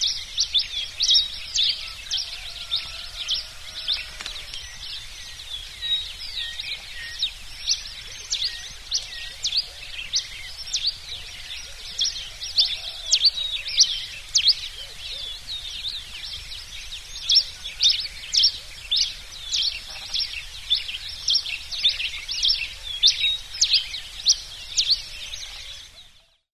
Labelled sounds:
Grey Pileated Finch (Coryphospingus pileatus)
- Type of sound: song